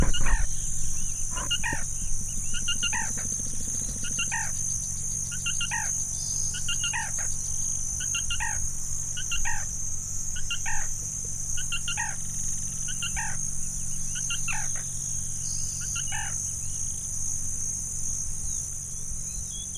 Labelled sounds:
Black Rail (Laterallus jamaicensis)
- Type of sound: song
- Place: Arari, Maranhao, Brazil
- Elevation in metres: 10
- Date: 2013-01-21 06:30
- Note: new population recently discovered in the Baixada Maranhense